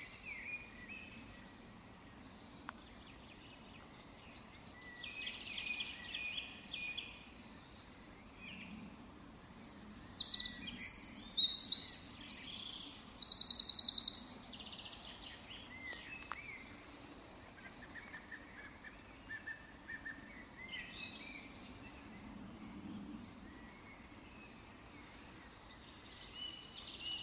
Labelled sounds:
Eurasian Wren (Troglodytes troglodytes)
- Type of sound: song